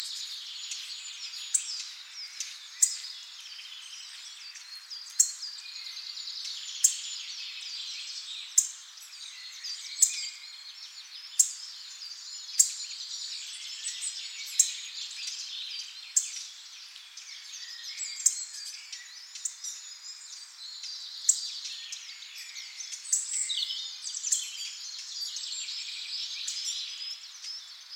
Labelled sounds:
Hawfinch (Coccothraustes coccothraustes)
- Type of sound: call, song
- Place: Frankfurt am Main, Darmstadt, Hessen, Germany
- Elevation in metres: 140
- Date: 2018-04-14 10:00